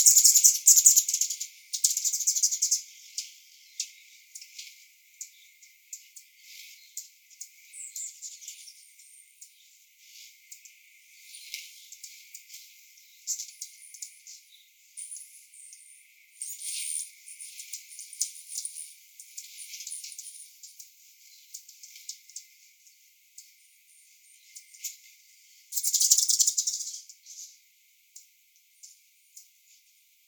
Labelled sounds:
Anna's Hummingbird (Calypte anna)
- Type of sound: call